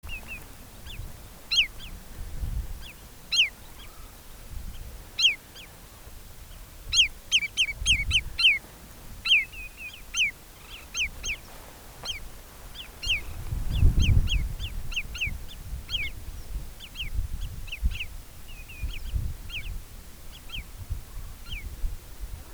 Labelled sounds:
Marsh Sandpiper (Tringa stagnatilis)
- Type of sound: call
- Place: Zhalagash District, Kyzylorda Province, Kazakhstan
- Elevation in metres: 100
- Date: 2014-04-30 18:30